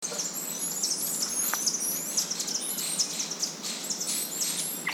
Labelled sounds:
Masked Tanager (Stilpnia nigrocincta)
- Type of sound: call
- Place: Purus River, Boca do Acre, State of Amazonas, Brazil
- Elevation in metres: 150
- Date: 2017-07-24 07:00